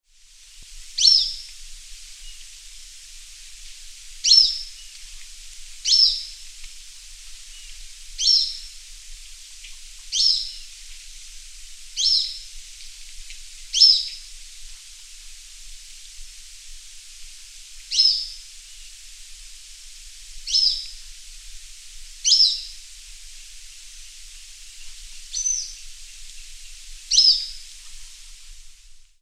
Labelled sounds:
Social Flycatcher (Myiozetetes similis)
- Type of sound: song
- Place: Yacutinga Lodge, Andresito, Misiones, Argentina
- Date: 2005-08-14